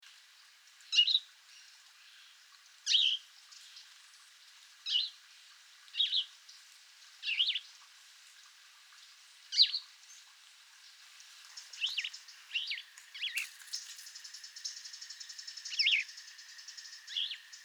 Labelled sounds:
Plumbeous Vireo (Vireo plumbeus)
- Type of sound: song
- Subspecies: plumbeus
- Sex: male
- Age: adult
- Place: San Bernardino National Wildlife Refuge, Cochise County, Arizona, United States
- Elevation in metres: 1100
- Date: 2022-11-07 09:23
- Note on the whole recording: singing softly, intermittently; from cottonwood crown, then mesquite bosque; probably attempting to winter; did not sing for long; interval shortened at 0:11